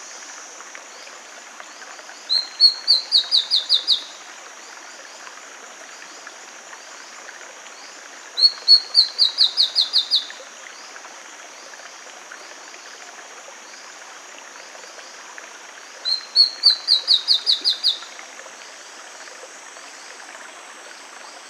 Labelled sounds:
Dull-mantled Antbird (Sipia laemosticta)
- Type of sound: song